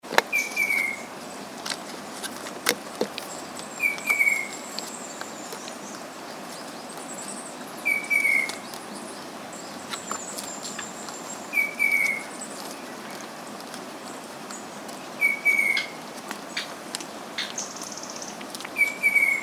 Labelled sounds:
Equatorial Antpitta (Grallaria saturata)
- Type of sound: song
- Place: Tapichalaca Reserve road, Zamora Province, Ecuador
- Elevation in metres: 2400
- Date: 2014-12-18 08:30
- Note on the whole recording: Natural Vocalization